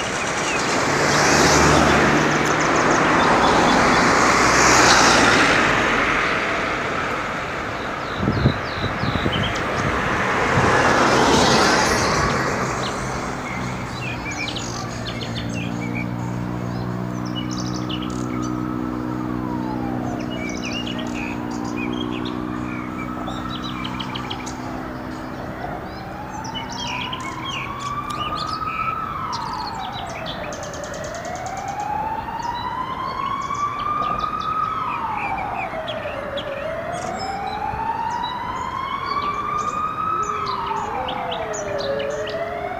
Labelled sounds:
Common Nightingale (Luscinia megarhynchos)
- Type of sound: song